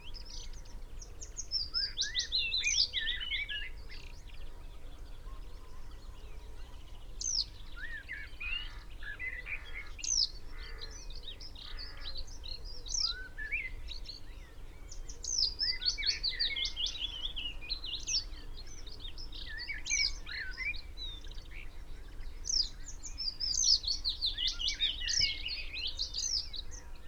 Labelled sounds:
Western Yellow Wagtail (Motacilla flava)
- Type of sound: call, flight call
- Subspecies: flavissima
- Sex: male
- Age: adult
- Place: Ryedale District (near Helperthorpe), North Yorkshire, England, United Kingdom
- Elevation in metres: 80
- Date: 0020-04-19 06:31
- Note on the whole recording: Yellow wagtail call ... xlr mics in SASS to Zoom H5 ... not filtered ... background noise ... SASS wedged in crook of tree ... taken from extended recording